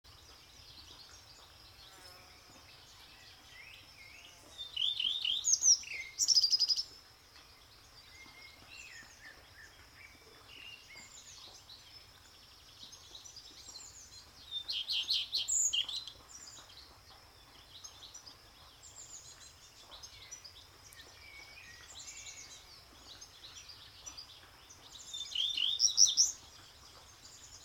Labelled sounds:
Common Redstart (Phoenicurus phoenicurus)
- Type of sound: song
- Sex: male
- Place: galaroza, huelva, andalucía, Spain
- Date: 2017-05-03
- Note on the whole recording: El hábitat es bosque serrano de clima suave, algo poco común en estas latitudes, con roble melojo y quejigo además de plantaciones de castaño. El sotobosque es de helechos además de toda una rica comunidad de matorral mediterráneo